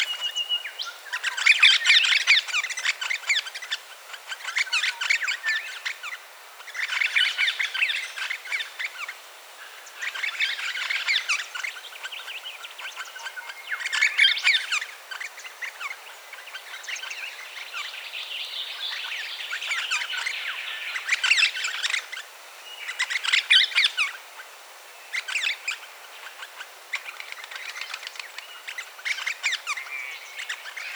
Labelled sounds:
Crimson Rosella (Platycercus elegans)
- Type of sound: flight call, song
- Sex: female, male
- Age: adult
- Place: Monarto, The Rural City of Murray Bridge, South Australia, Australia
- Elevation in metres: 190
- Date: 2022-10-02 10:30
- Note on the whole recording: A foraging family party taking off from feeding on the ground and and settling into a low bush. At 50 seconds in the clip the party excitedly begin calling a loud chatter before they take off and fly further away. High pass filter 250hrz to 12db